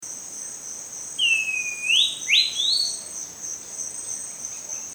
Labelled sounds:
Russet-winged Schiffornis (Schiffornis stenorhyncha)
- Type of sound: song
- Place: RNA El Paujil, Santander, Colombia
- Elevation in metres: 190
- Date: 2014-03-14 17:00